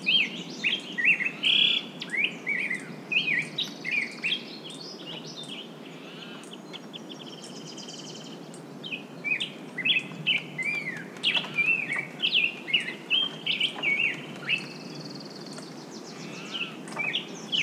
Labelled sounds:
Black-headed Grosbeak (Pheucticus melanocephalus)
- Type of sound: song